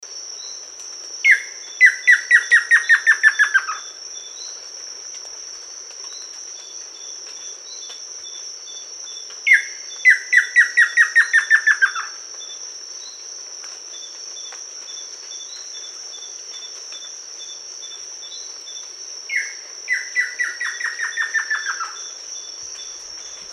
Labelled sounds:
White-lined Antbird (Myrmoborus lophotes)
- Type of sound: song
- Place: Villa Carmen Research Station, Peru
- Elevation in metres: 500
- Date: 2018-05-26 06:46